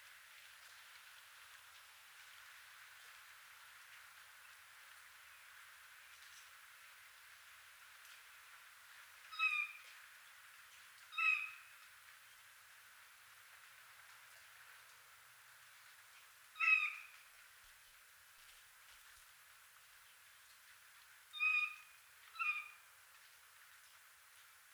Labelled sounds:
Blue Jay (Cyanocitta cristata)
- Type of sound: call